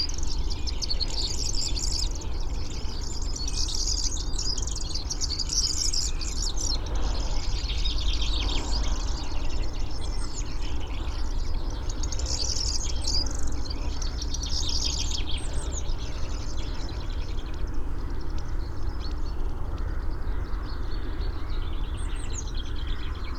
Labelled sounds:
Corn Bunting (Emberiza calandra)